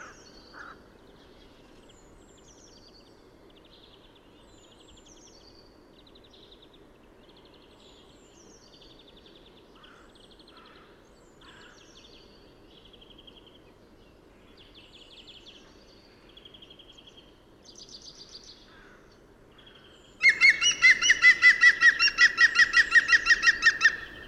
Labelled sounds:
European Green Woodpecker (Picus viridis)
- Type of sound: song